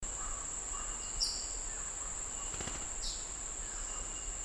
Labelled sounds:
Sao Tome Thrush (Turdus olivaceofuscus)
- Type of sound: flight call
- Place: Monte Carmo, Sao Tome
- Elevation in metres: 130
- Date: 2016-08-11 12:53